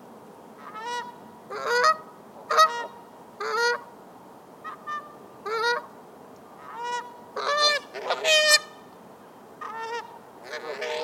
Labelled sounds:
Canada Goose (Branta canadensis)
- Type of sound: call